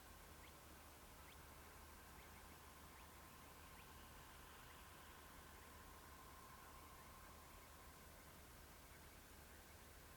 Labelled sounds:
Spotted Crake (Porzana porzana)
- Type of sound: song